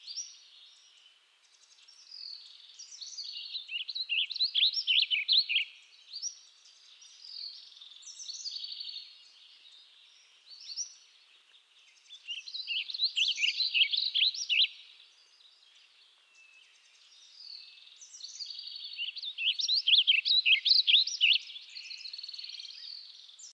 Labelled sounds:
Warbling Vireo (Vireo gilvus)
- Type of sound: song